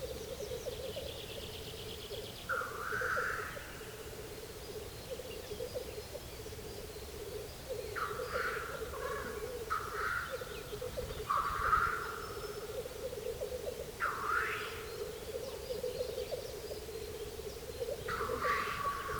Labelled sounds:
Black Grouse (Lyrurus tetrix)
- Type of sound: song